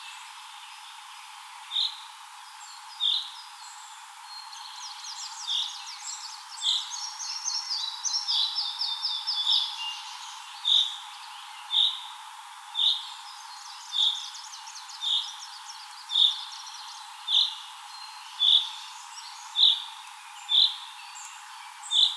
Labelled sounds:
Red-breasted Flycatcher (Ficedula parva)
- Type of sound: song